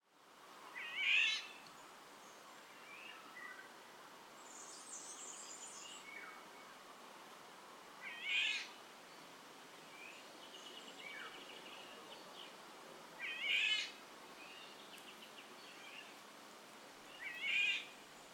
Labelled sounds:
Eurasian Golden Oriole (Oriolus oriolus)
- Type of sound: call, song
- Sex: female, male
- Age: adult
- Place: Czerna, Gmina Żukowice, Powiat głogowski, Dolnośląskie, Poland
- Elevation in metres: 70
- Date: 2023-07-15 10:30
- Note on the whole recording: high on the oak tree